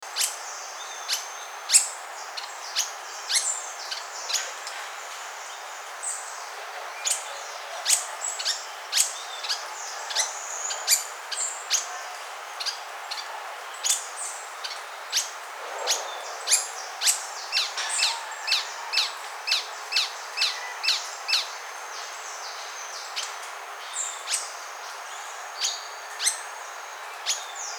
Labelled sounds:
Ochre-bellied Flycatcher (Mionectes oleagineus)
- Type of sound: call, song
- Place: Zanjón del Burro, Cali, Valle del Cauca, Colombia
- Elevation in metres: 1000
- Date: 2018-09-11 07:30
- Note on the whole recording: Audio filtered (High-pass filter) to reduce the urban background sounds